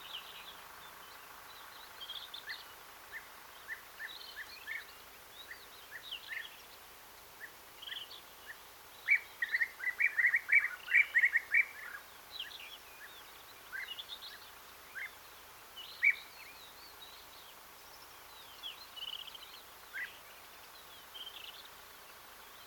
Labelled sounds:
European Bee-eater (Merops apiaster)